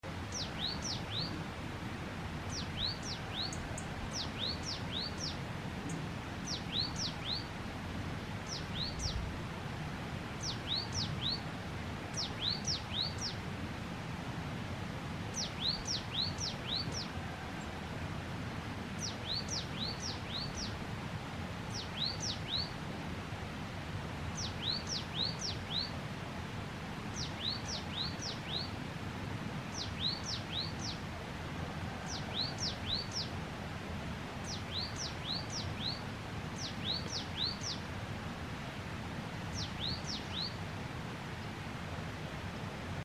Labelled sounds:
Coal Tit (Periparus ater)
- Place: Debabarrena (near Elgoibar), Gipuzkoa, Euskadi, Spain
- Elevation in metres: 50
- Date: 2020-11-21 11:00
- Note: Bosque mixto, mediterráneo y atlántico junto a la repoblación de Pinus radiata